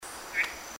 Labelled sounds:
White-throated Thrush (Turdus assimilis)
- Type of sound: call
- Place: Estación Biológica Las Cruces, San Vito de Coto Brus, Puntarenas, Costa Rica
- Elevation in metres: 1100
- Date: 2014-01-22 16:30